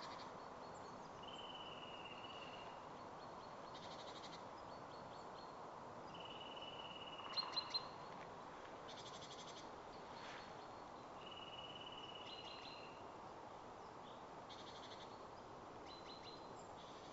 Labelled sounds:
Eurasian Nuthatch (Sitta europaea)
- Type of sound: song